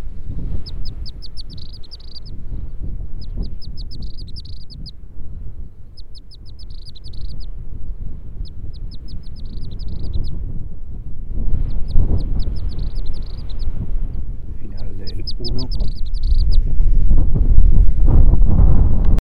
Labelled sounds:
Buff-winged Cinclodes (Cinclodes fuscus)
- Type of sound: song